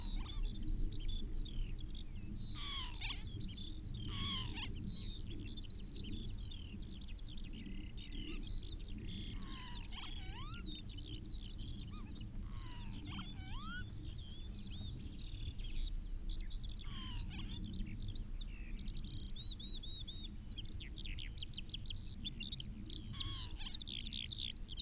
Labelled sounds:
Northern Lapwing (Vanellus vanellus)
- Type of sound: call, song, wing beats
- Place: Ryedale District (near Helperthorpe), North Yorkshire, England, United Kingdom
- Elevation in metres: 80
- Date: 2013-05-19 06:39